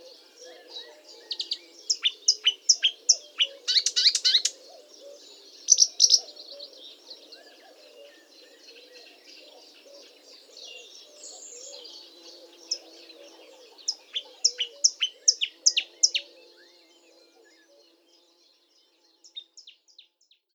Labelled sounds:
Marsh Warbler (Acrocephalus palustris)
- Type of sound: song